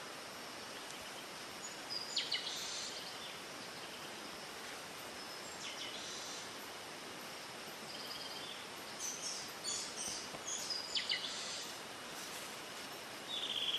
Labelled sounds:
Streak-headed Woodcreeper (Lepidocolaptes souleyetii)